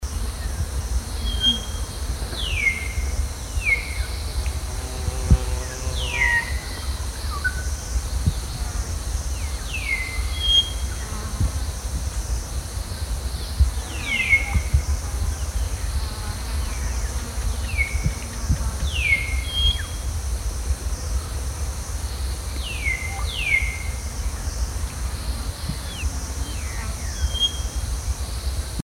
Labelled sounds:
Brown-winged Starling (Aplonis grandis)
- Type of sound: call
- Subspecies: macrura
- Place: Mt Austen, Guadalcanal, Solomon Islands
- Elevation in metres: 360
- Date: 2006-11-19 09:15
- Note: Descending whistle is the Myna. Tape ref. B 90-97